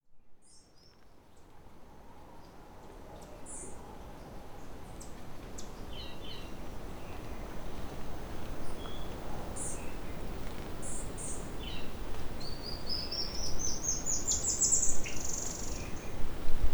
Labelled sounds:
Rufous-rumped Antwren (Euchrepomis callinota)
- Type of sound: song
- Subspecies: callinota
- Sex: male
- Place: Reserva Natural río Ñambí, Vereda el Barro, Altaquer, Barbacoas, Nariño., Colombia
- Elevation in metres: 1100
- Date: 2014-01-31 12:08
- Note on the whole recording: In mixed flock. Distance: 20 m to mic. ID accurancy: 100%. Habitat: Subcanopy of Low montane rain forest. Code: NAMBI _1578. TASCAM DR 100 MKII with internal mic